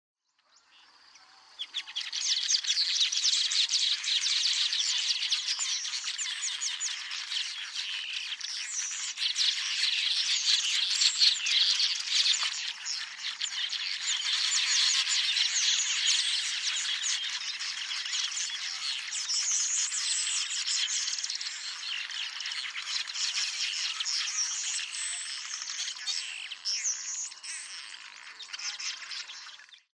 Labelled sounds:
Village Weaver (Ploceus cucullatus)
- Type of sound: call
- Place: Muzi Pan, Kwazulu-Natal, South Africa
- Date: 2014-11-03 06:00